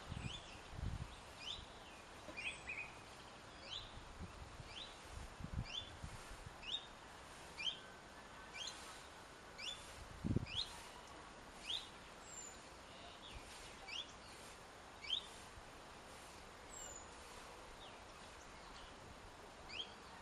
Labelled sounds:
Song Thrush (Turdus philomelos)
- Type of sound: song